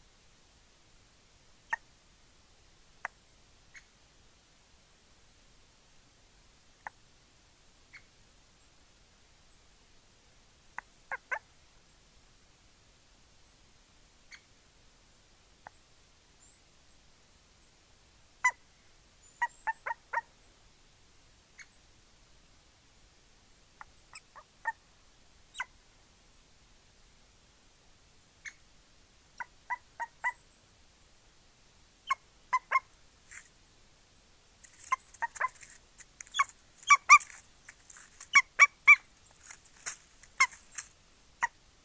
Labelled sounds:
Golden Eagle (Aquila chrysaetos)
- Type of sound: call